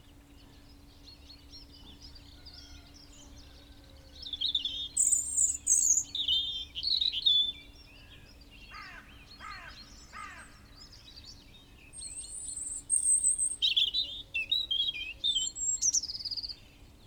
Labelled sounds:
European Robin (Erithacus rubecula)
- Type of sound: song